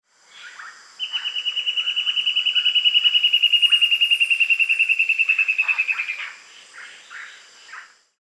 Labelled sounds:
White-browed Antbird (Myrmoborus leucophrys)
- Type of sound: song
- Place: Cocha Machuwasi, Manu, Madre de Dios, Peru
- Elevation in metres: 480
- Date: 2016-12-27